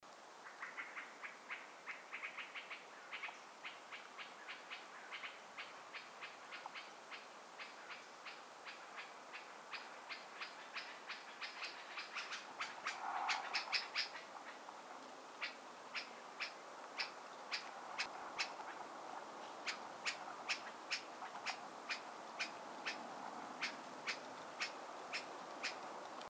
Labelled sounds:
White-spectacled Bulbul (Pycnonotus xanthopygos)
- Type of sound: call
- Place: Al Bahah, Al Mandaq, Al Bahah Province, Saudi Arabia
- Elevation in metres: 2100
- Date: 2021-11-29 07:34